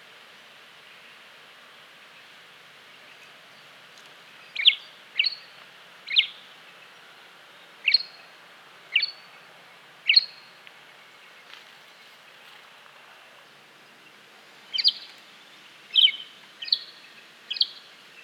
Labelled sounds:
Western Spinebill (Acanthorhynchus superciliosus)
- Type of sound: song